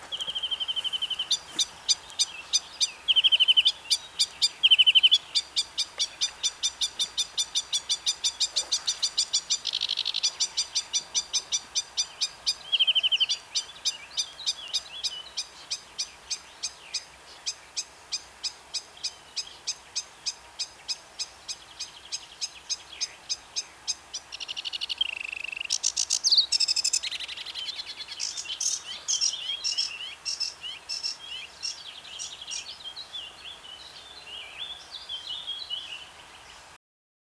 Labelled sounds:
Sedge Warbler (Acrocephalus schoenobaenus)
- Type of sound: song
- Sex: male
- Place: Nové Mlýny middle reservoir, South Moravia, Czech Republic
- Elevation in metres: 170
- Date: 2016-05-20 10:30